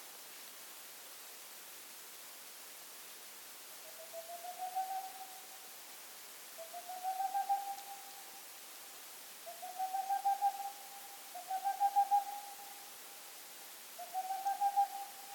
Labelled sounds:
Boreal Owl (Aegolius funereus)
- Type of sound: song